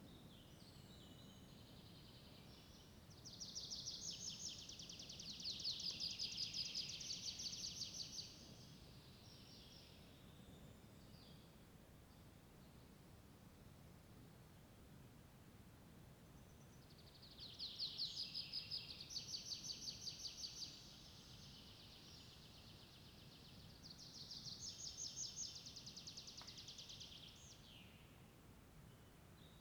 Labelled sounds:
Tree Pipit (Anthus trivialis)
- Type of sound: song